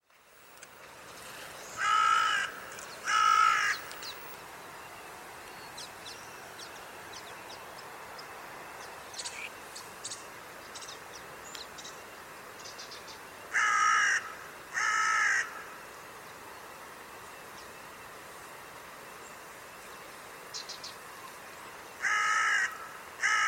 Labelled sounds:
Carrion Crow (Corvus corone)
- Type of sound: call
- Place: Estuário do Âncora, Caminha, Viana do Castelo, Portugal
- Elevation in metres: 0
- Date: 2023-10-01 09:00